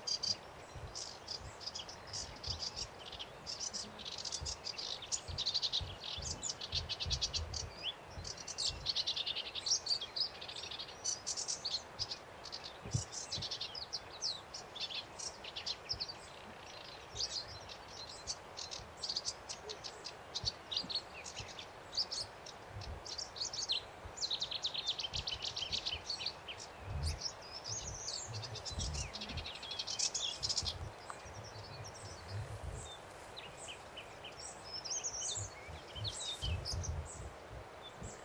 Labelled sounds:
Sedge Warbler (Acrocephalus schoenobaenus)
- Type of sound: song